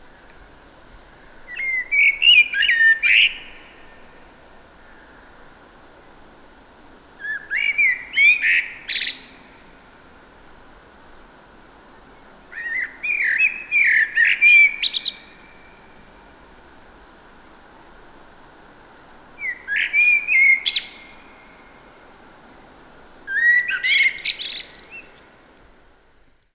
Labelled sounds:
Common Blackbird (Turdus merula)
- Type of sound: song